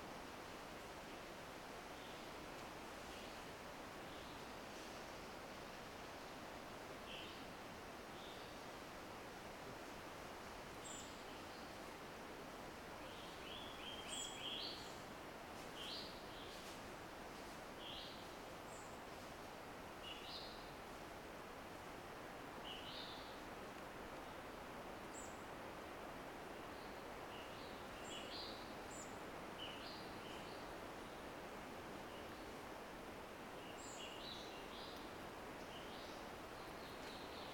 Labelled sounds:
Rusty-winged Starling (Aplonis zelandica)
- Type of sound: call